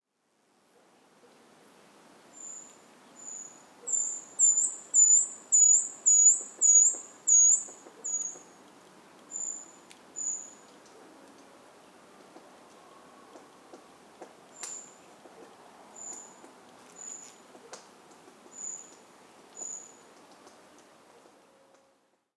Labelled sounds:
Eurasian Treecreeper (Certhia familiaris)
- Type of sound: call
- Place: Gmina Krzemieniewo (near Bojanice), leszczyński, Wielkopolskie, Poland
- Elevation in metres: 100
- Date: 2021-08-08 19:12